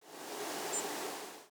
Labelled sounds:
European Robin (Erithacus rubecula)
- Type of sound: nocturnal flight call
- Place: Cordes-sur-Ciel, Tarn, Occitanie, France
- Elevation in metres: 280
- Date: 2021-09-22 04:15
- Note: High-pass filtered (1250Hz, 6dB). sd702 + clippy em272 + 30 cm parabola